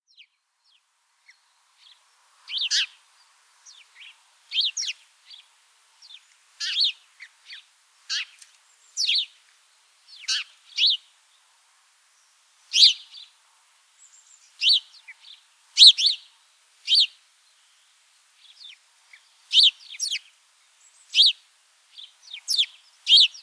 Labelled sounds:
House Sparrow (Passer domesticus)
- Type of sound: call, song
- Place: Levanger, Nord-Trøndelag, Norway
- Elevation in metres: 60
- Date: 2015-04-18 07:00